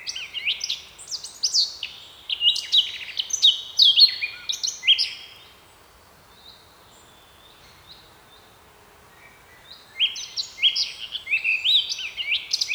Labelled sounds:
Eurasian Blackcap (Sylvia atricapilla)
- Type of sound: song